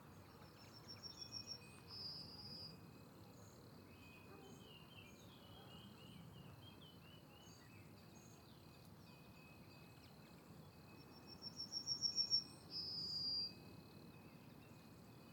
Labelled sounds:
Yellowhammer (Emberiza citrinella)
- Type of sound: dawn song
- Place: Arrondissement de Saint-Jean-d'Angély (near Bords), Charente-Maritime, Nouvelle-Aquitaine, France
- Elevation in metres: 20
- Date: 2022-07-10 07:00